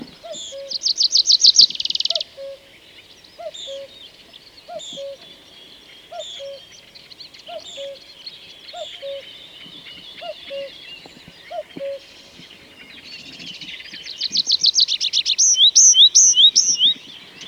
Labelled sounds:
Tree Pipit (Anthus trivialis)
- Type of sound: call, call from a perch then flight song, song
- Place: Moisson, Yvelines, Île-de-France, France
- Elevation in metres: 30
- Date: 2018-05-01 08:00
- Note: call from a perch then flight song